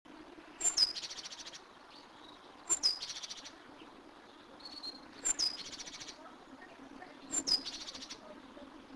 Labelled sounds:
Great Tit (Parus major)
- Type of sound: call
- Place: St.Ives, Bingley, West Yorkshire, UK, United Kingdom
- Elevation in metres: 185
- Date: 2008-04-26